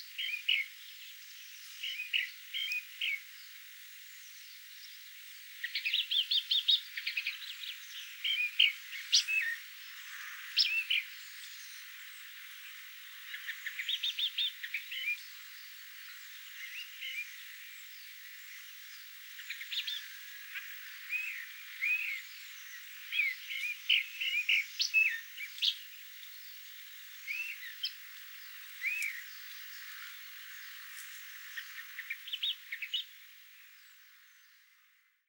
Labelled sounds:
Eurasian Blackcap (Sylvia atricapilla)
- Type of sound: song